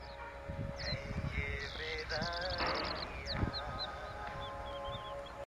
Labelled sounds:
Sand Lark (Alaudala raytal)
- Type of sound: call
- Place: Durgapur Barrage Birding Hotspot, Durgapur, West Bengal, India
- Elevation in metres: 60
- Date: 2013-02-03 13:13